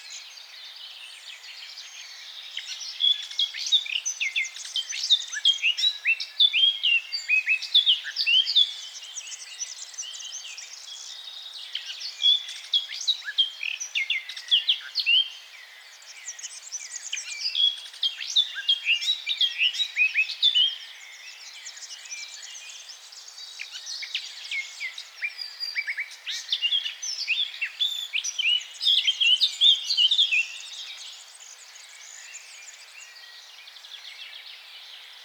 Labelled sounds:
Eurasian Blackcap (Sylvia atricapilla)
- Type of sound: song